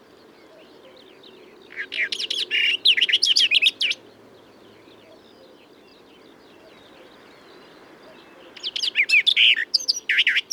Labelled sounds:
Barred Warbler (Curruca nisoria)
- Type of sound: song